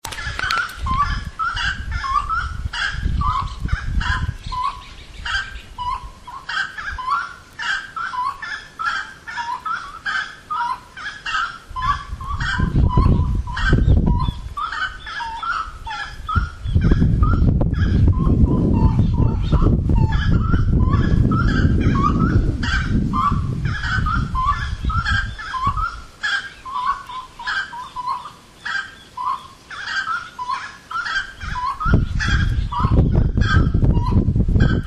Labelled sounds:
Grey-cowled Wood Rail (Aramides cajaneus)
- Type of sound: duet, song
- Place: Trilha da Figueira, Tavares, Rio Grande do Sul, Brazil
- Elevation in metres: 10
- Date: 2011-09-20 17:00
- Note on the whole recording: In forest near the Lagoa do Peixe